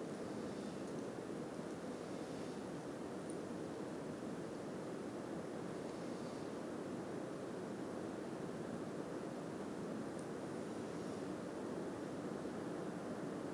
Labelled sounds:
Western Barn Owl (Tyto alba)